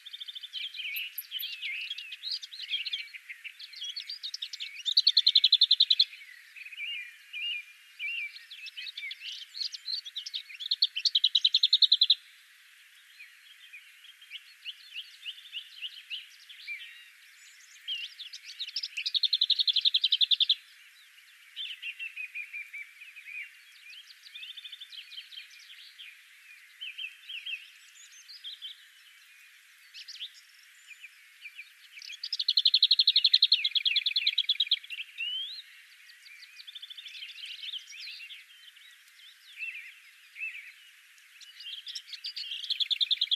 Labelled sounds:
Lesser Whitethroat (Curruca curruca)
- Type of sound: song
- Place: Rüschegg, Schwarzenburg, Bern, Switzerland
- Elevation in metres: 1700
- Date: 2015-05-27 06:00